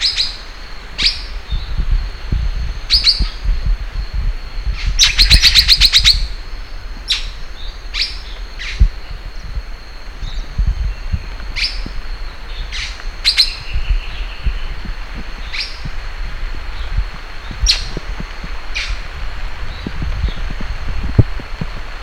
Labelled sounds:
Black-headed Saltator (Saltator atriceps)
- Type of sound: call